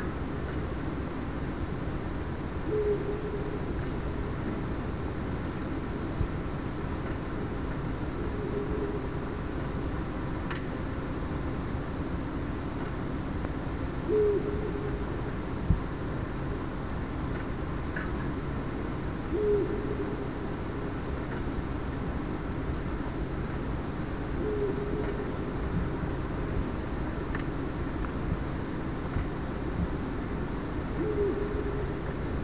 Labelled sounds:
Eurasian Eagle-Owl (Bubo bubo)
- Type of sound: song